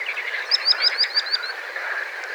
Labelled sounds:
Common Sandpiper (Actitis hypoleucos)
- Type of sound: call
- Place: Arrondissement des Sables-d'Olonne (near La Barre-de-Monts), Vendée, Pays de la Loire, Lim02, Le Marais Neuf, France
- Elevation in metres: 0
- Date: 2021-04-22 21:08